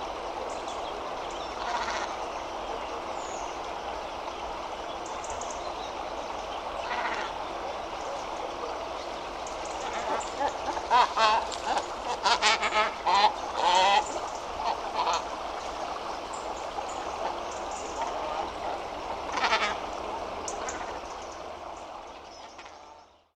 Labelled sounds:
Great Cormorant (Phalacrocorax carbo)